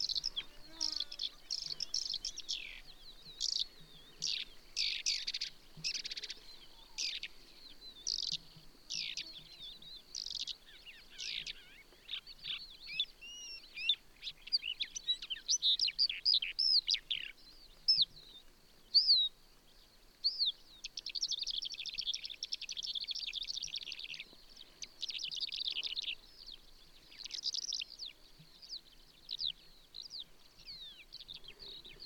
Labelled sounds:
Mediterranean Short-toed Lark (Alaudala rufescens)